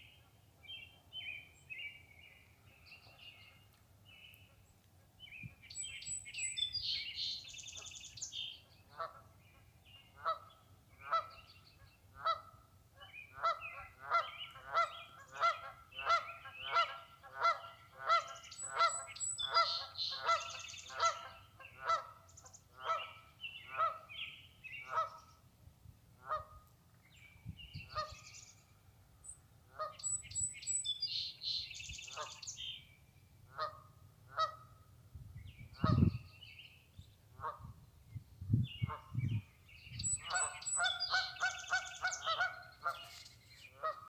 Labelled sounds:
Song Sparrow (Melospiza melodia)
- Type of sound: song